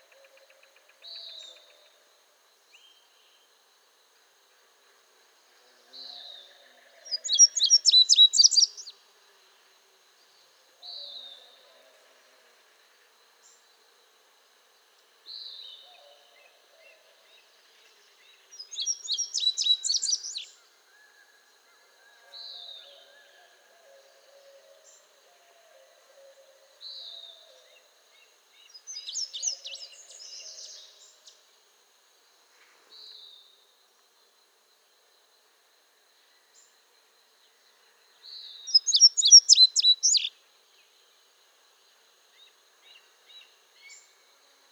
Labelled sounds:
Indigo Bunting (Passerina cyanea)
- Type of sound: song